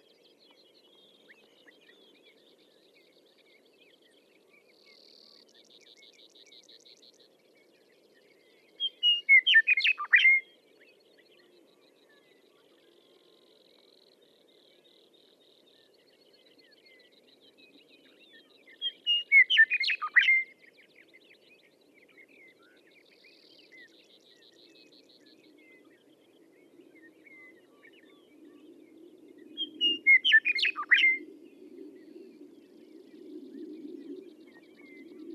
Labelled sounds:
Vesper Sparrow (Pooecetes gramineus)
- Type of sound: song